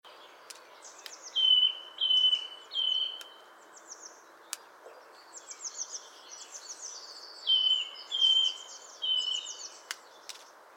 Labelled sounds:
Eurasian Nuthatch (Sitta europaea)
- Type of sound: song
- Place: Geel, Antwerpen, Vlaanderen, Belgium
- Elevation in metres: 20
- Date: 2021-03-08 12:45